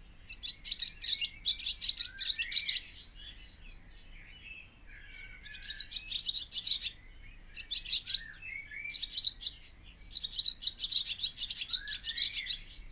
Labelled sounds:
Barn Swallow (Hirundo rustica)
- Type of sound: song